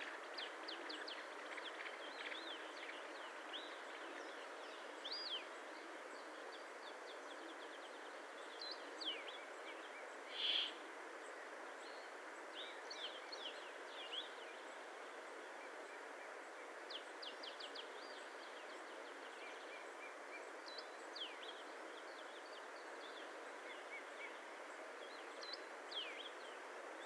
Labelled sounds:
Bay-vented Cotinga (Doliornis sclateri)
- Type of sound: call?